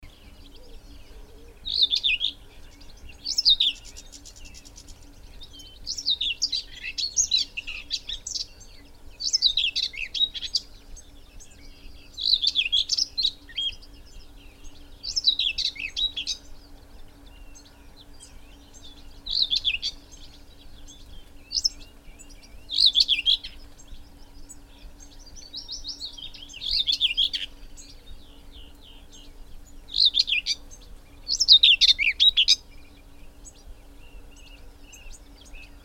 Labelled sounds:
Common Whitethroat (Curruca communis)
- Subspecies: communis